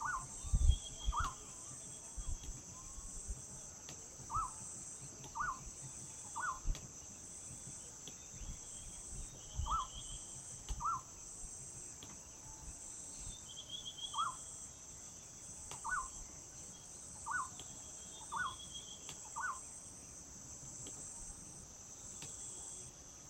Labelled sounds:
Golden-throated Barbet (Psilopogon franklinii)
- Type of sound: call